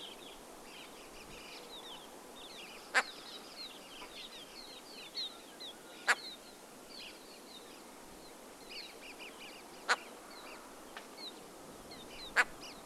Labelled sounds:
White-bellied Go-away-bird (Crinifer leucogaster)
- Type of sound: call